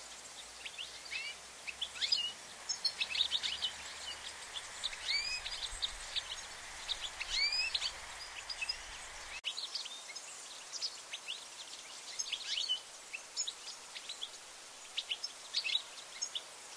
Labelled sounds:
European Goldfinch (Carduelis carduelis)